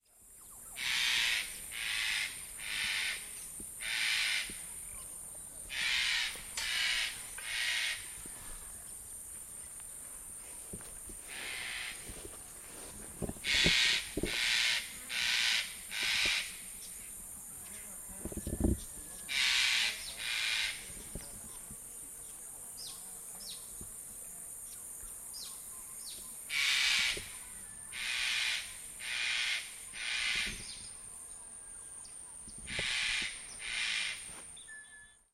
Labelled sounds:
Eclectus Parrot (Eclectus roratus)
- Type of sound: call
- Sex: male
- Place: Admiralty Islands, Manus Province, Papua New Guinea
- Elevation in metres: 40
- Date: 2017-08-14 07:00
- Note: Male and 2 females present in area; male calling as female flying around